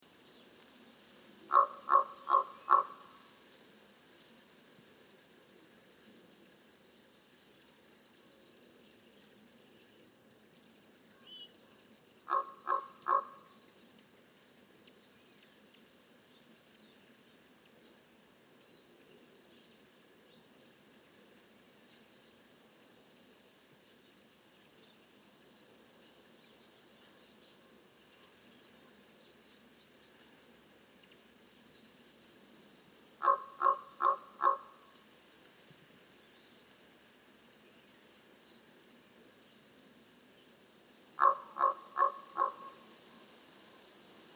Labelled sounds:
Northern Raven (Corvus corax)
- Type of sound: call
- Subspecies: sinuatus
- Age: adult
- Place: Portal, Arizona, United States
- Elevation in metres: 1400
- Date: 2020-09-03 06:16
- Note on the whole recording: perched, not seen, its mate somewhere distant and also audible; several types of call